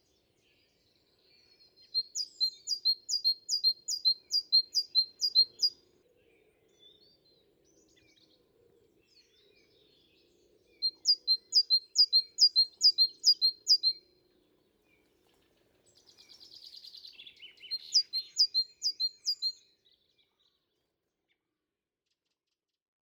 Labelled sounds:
Great Tit (Parus major)
- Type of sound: song